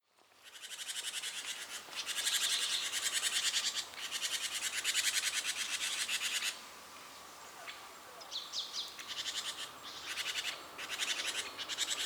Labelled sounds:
Great Tit (Parus major)
- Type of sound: alarm call, call
- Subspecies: excelsus
- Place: Centre de Camping, Ain Soltane, Ghardimaou, Gouvernorat de Jendouba, Tunisia
- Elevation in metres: 750
- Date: 2015-11-13 08:00
- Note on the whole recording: A small group feeding on the forest ground